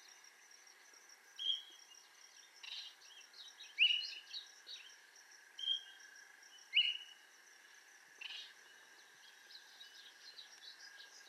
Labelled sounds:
Streak-backed Oriole (Icterus pustulatus)
- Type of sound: dawn song